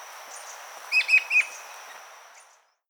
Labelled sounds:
Black-billed Thrush (Turdus ignobilis)
- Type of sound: call
- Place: Ukuku Rural Lodge, Juntas, Ibague, Tolima, Colombia @ (4.5585, -75.3275), Colombia
- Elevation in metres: 1900
- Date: 2020-02-15 17:30